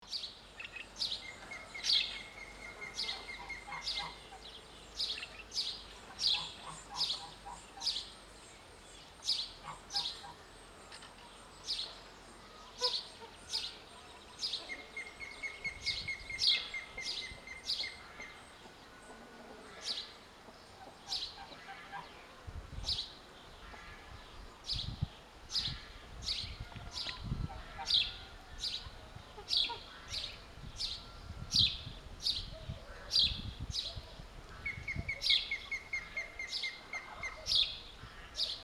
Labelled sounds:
Grey-headed Woodpecker (Picus canus)
- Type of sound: call
- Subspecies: canus
- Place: Toky, Pidvolochys'kyi district, Ternopil's'ka oblast, Ukraine
- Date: 2016-05-11 14:35